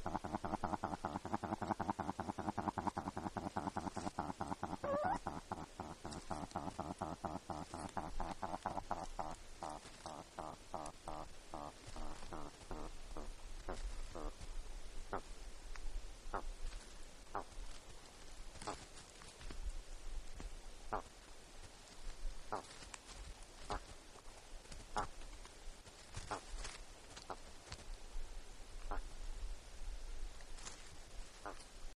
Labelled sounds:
Willow Ptarmigan (Lagopus lagopus)
- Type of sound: call